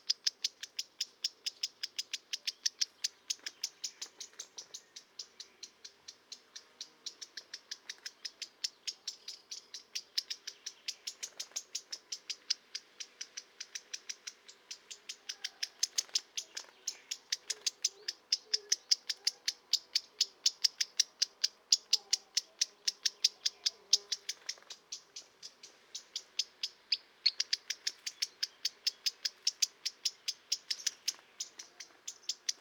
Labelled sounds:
Common Redstart (Phoenicurus phoenicurus)
- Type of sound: alarm call